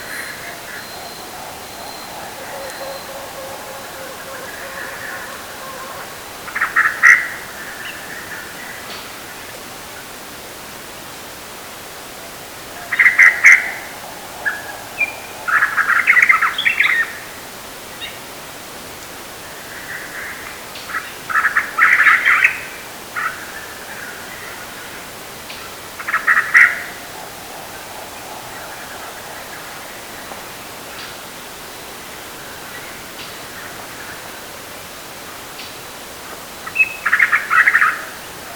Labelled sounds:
Little Greenbul (Eurillas virens)
- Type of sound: song